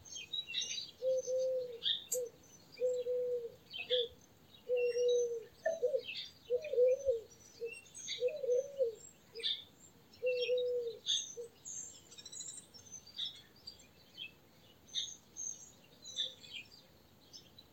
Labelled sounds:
House Sparrow (Passer domesticus)
- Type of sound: call